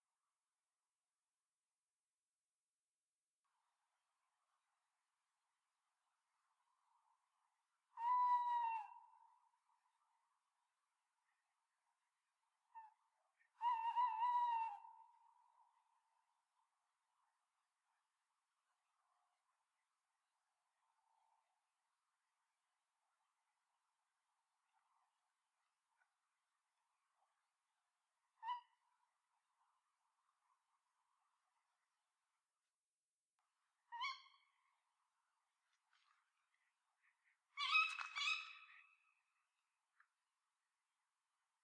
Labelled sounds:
Tawny Owl (Strix aluco)